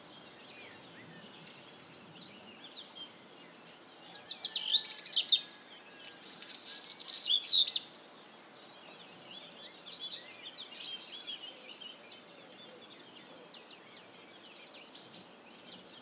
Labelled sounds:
Black Redstart (Phoenicurus ochruros)
- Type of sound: song